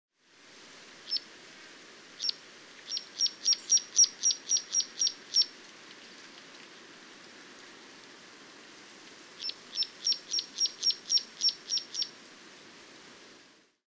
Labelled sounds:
Black-chested Prinia (Prinia flavicans)
- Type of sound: song
- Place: Minyanya plain, North-western province, Zambia
- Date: 2019-09-25 08:30